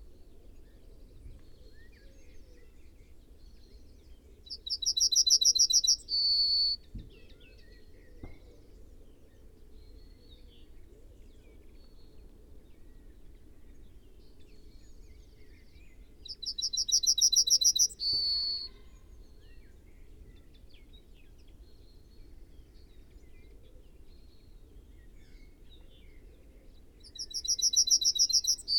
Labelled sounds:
Yellowhammer (Emberiza citrinella)
- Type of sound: song